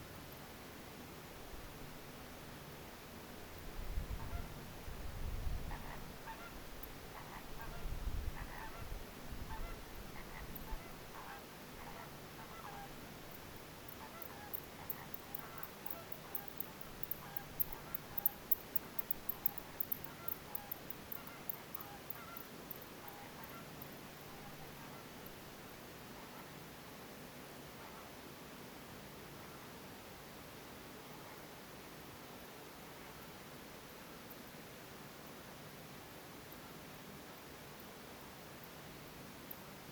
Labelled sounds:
Greater Flamingo (Phoenicopterus roseus)
- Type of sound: nocturnal flight call